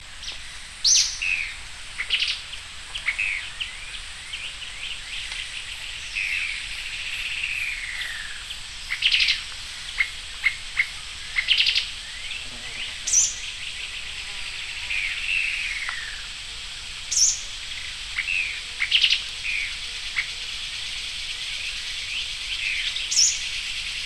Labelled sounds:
Cinereous Antshrike (Thamnomanes caesius)
- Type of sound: call
- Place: Gareno Lodge, Napo, Ecuador
- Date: 2006-02-17 16:30
- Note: ID certainty 100%. (Archiv. tape 192 side B track 51 seq. A)